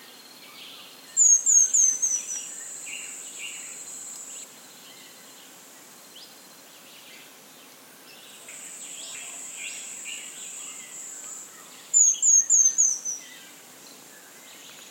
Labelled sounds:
Pin-tailed Manakin (Ilicura militaris)
- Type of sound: song
- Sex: male
- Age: adult
- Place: Estrada da Graciosa, Paraná state, Brazil
- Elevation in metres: 850
- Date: 2021-01-04 15:30